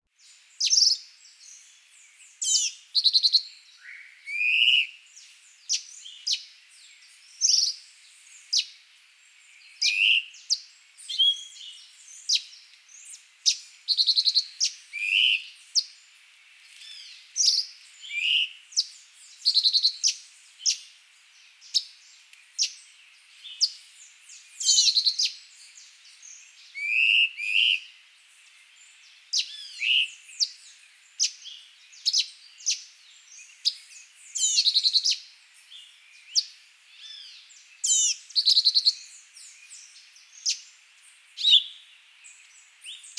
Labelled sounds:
Thick-billed Euphonia (Euphonia laniirostris)
- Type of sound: song
- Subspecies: crassirostris
- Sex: male
- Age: adult
- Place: Universidad del Tolima, Ibagué, Tolima, Colombia
- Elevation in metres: 1200
- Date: 2019-10-20 10:00
- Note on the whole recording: Grabación filtrada y intervalos acortados